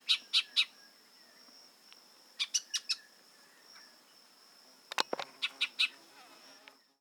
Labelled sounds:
Comoros Thrush (Turdus bewsheri)
- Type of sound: call
- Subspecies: moheliensis
- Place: Fomboni, Mwali, Comoros
- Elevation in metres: 460
- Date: 2012-11-08 11:00